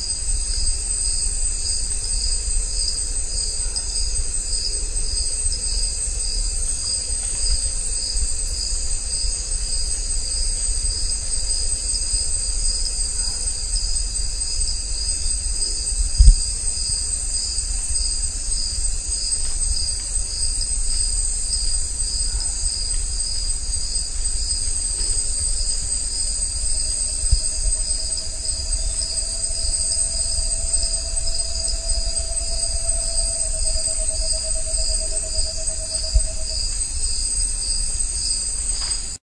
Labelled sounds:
Tawny-bellied Screech Owl (Megascops watsonii)
- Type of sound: song